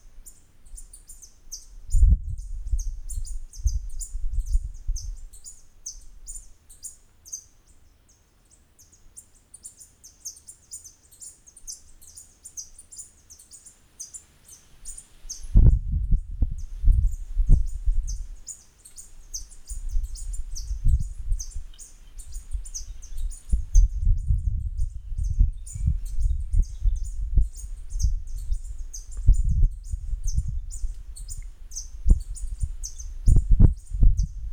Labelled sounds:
Lesser Violetear (Colibri cyanotus)
- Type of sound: song